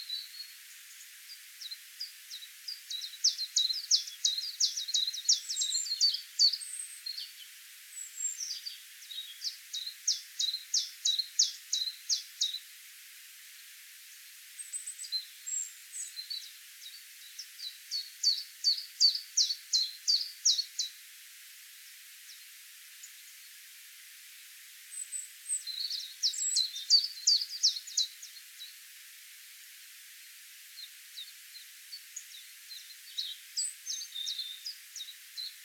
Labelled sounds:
Common Chiffchaff (Phylloscopus collybita)
- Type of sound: song